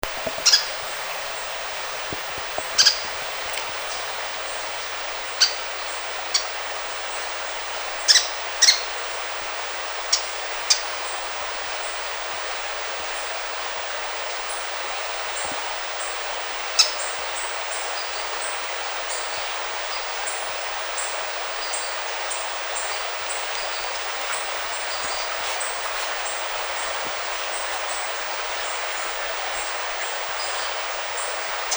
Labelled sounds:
Oustalet's Tyrannulet (Phylloscartes oustaleti)
- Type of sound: call
- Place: Reserva Natural Salto Morato, Guaraqueçaba, Paraná, Brazil
- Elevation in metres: 30
- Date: 2013-08-01 09:23
- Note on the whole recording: Recording slightly filtered <600 Hz. Two birds, halfway up in trees near stream